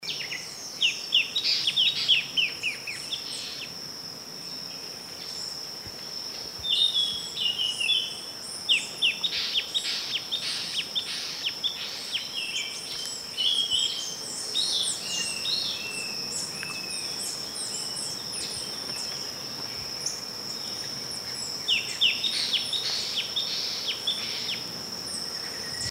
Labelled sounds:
Santa Marta Antbird (Drymophila hellmayri)
- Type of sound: song
- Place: Minca, Santa Marta Mountains, Magdalena, Colombia
- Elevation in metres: 750
- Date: 2014-03-25 09:00